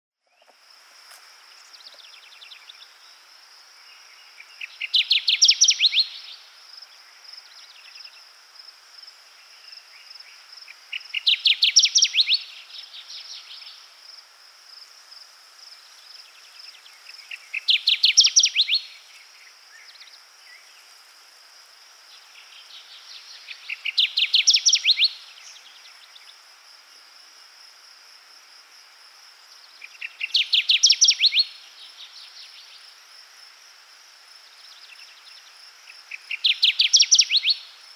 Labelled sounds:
Kirtland's Warbler (Setophaga kirtlandii)
- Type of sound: song
- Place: South Branch Township (near Grayling), Crawford County, Michigan, United States
- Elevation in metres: 400
- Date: 2017-06-04 09:30
- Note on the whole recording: Natural song from a male (possibly the same as XC466913) sitting about 4m up in dead pines amid a cleared jack pine patch